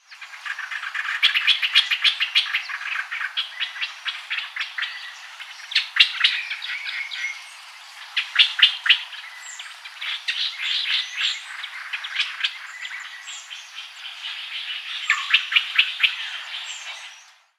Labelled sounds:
Streak-eared Bulbul (Pycnonotus conradi)
- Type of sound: call
- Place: Tambon Huai Mae Priang, Amphoe Kaeng Krachan, Chang Wat Phetchaburi, Thailand
- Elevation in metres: 220
- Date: 2016-04-13 08:30